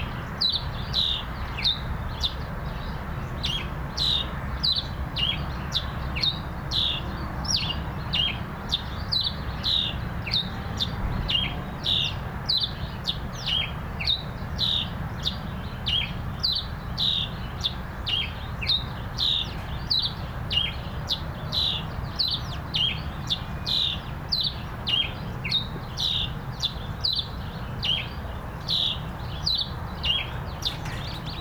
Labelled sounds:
Cape Sparrow (Passer melanurus)
- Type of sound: call